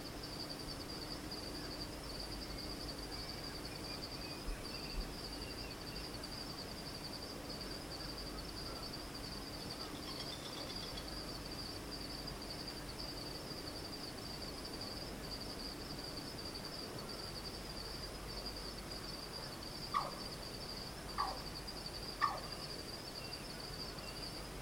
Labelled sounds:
Masked Lapwing (Vanellus miles)
- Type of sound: alarm call